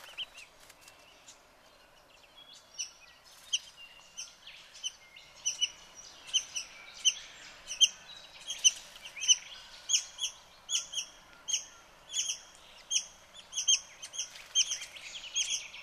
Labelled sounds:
Yellow-tufted Honeyeater (Lichenostomus melanops)
- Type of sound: call